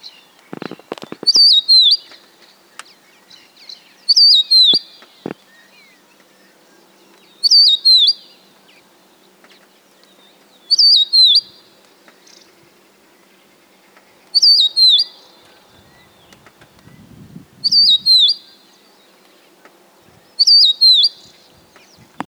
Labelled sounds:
Rufous-naped Lark (Mirafra africana)
- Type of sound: song